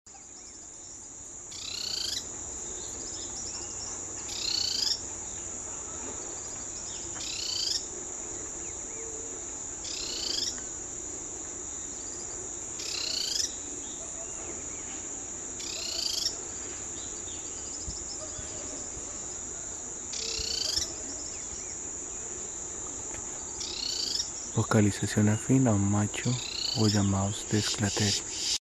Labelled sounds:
Speckle-breasted Wren (Pheugopedius sclateri)
- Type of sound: song
- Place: Colombia Laguna de Pedro Palo, Cundinamarca, Colombia
- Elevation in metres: 2000
- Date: 2013-03-30 05:30